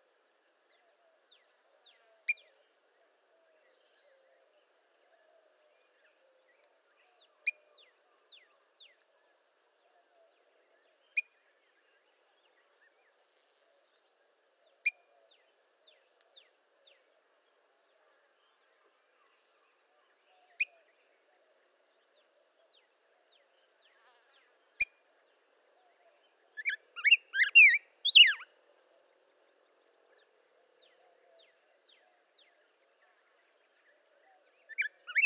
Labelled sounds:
Yellow Grosbeak (Pheucticus chrysopeplus)